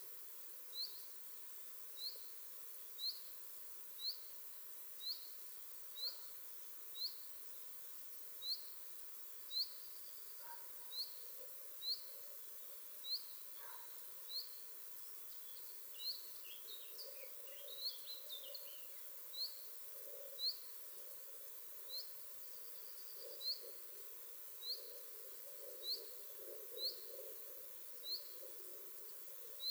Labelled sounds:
Common Chiffchaff (Phylloscopus collybita)